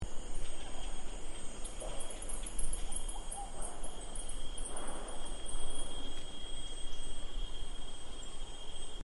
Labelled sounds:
Turquoise Tanager (Tangara mexicana)
- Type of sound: flight call
- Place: Cristalino Jungle Lodge, MT, Brazil
- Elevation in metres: 260
- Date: 2011-09-23 09:15
- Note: Light 'tsip' calls from passing birds In the "secret garden", along the Caja trail not far from the lodge grounds